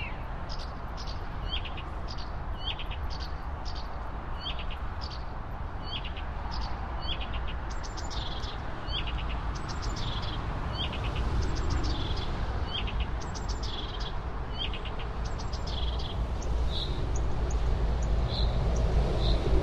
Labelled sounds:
Blyth's Reed Warbler (Acrocephalus dumetorum)
- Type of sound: song